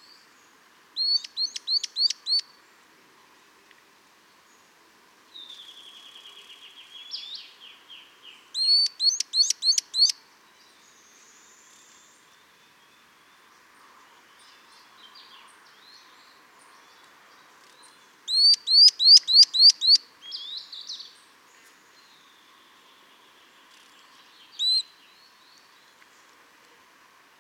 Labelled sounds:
Brown-capped Tyrannulet (Ornithion brunneicapillus)
- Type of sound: call